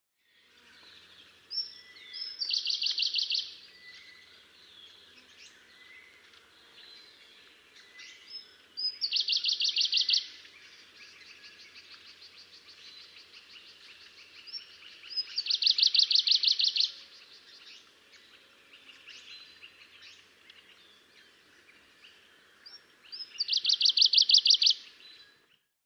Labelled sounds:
Barratt's Warbler (Bradypterus barratti)
- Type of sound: song
- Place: Xumeni Forest, Kwazulu-Natal, South Africa
- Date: 2014-10-30 09:00